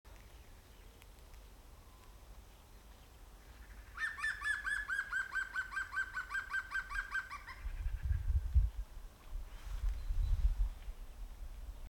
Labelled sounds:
European Green Woodpecker (Picus viridis)
- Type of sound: song
- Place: Vallentuna Socken, Vallentuna Municipality, Stockholms län, Sweden
- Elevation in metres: 30
- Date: 2021-03-13 09:30